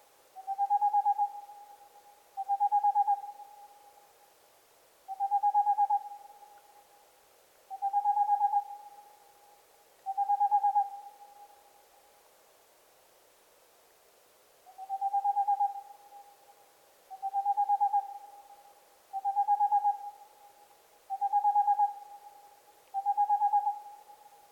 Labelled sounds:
Boreal Owl (Aegolius funereus)
- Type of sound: song